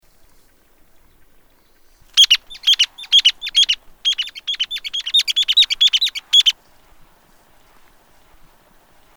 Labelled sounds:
D'Orbigny's Chat-Tyrant (Ochthoeca oenanthoides)
- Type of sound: call
- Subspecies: polionota
- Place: Polylepis grove near Pachama, XV Region, Chile
- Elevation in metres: 3400
- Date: 2011-11-21 11:30
- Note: calls in response to playback from a pair of birds